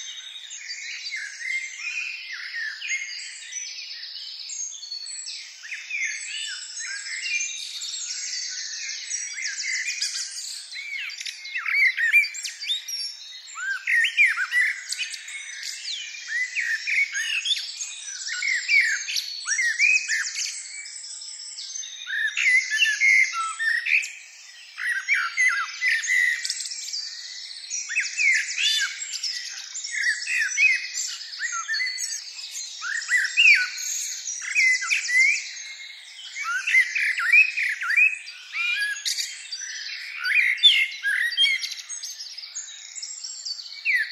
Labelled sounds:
Common Blackbird (Turdus merula)
- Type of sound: song